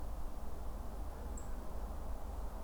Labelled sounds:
Song Thrush (Turdus philomelos)
- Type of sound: nocturnal flight call
- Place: Great Britain (near Huddersfield), West Yorkshire, England, United Kingdom
- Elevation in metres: 150
- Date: 2021-03-08 23:00